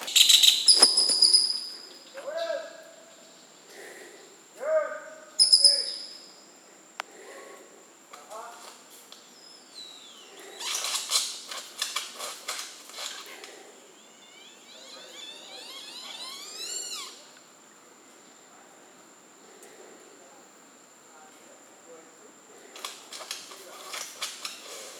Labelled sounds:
Great-tailed Grackle (Quiscalus mexicanus)
- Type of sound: song
- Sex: male
- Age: adult
- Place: Tranquilo Bay, Bocas del Toro, Panama
- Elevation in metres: 10
- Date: 2022-11-28 15:30